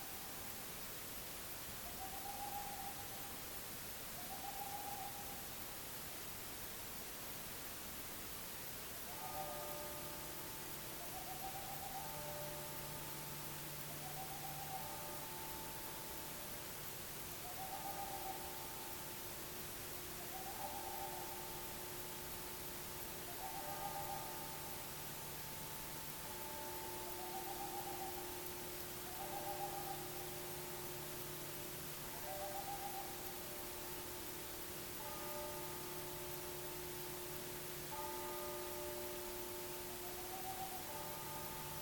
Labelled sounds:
Boreal Owl (Aegolius funereus)